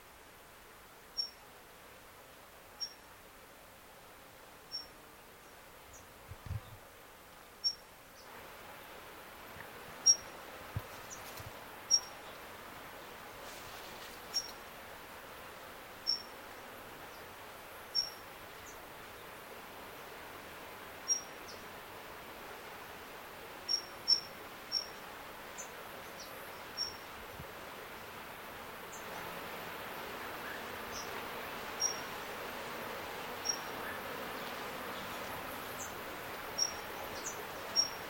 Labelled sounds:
Bluish Flowerpiercer (Diglossa caerulescens)
- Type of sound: call
- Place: Sonsón, Antioquia, Vereda San Francisco, Cerro de las Palomas, Páramo de Sonsón, Colombia
- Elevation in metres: 3000
- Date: 2010-01-04 17:10
- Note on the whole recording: Ref: Tape OHM065B 1422. One bird in high brush. Secondary forest, trail to Páramo. Natural vocalization. 15m to Mic